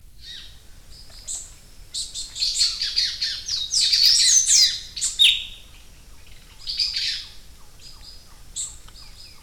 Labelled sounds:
Pale-browed Treehunter (Cichlocolaptes leucophrus)